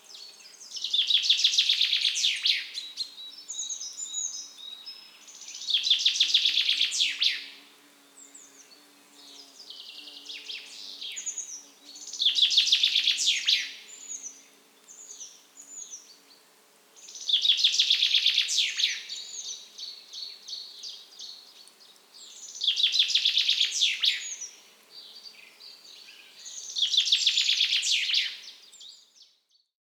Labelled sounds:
Common Chaffinch (Fringilla coelebs)
- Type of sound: song